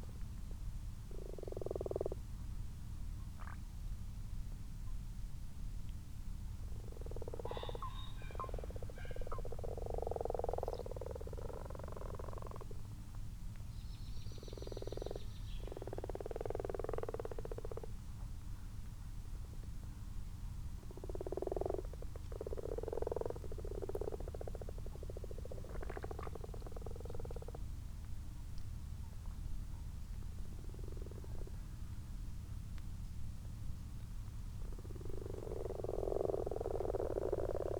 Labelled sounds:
Common Frog (Rana temporaria)
- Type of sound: advertisement call